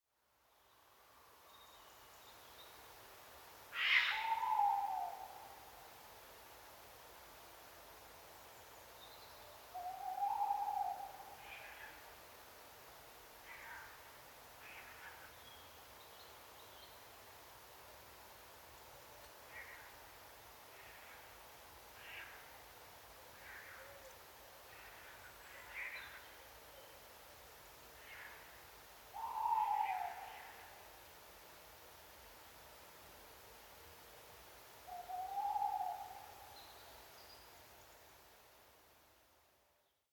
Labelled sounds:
Tawny Owl (Strix aluco)
- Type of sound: song
- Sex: male
- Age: adult
- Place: Örstig, Nyköping Municipality, Södermanland County, Sweden
- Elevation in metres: 0
- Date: 2022-06-06
- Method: in the hand
- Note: Hábitat de bosque variado con cobertura de matorral y helechos